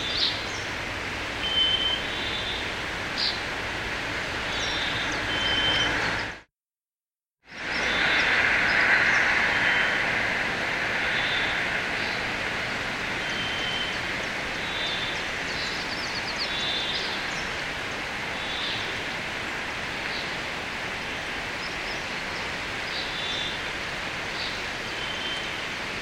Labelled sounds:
Brambling (Fringilla montifringilla)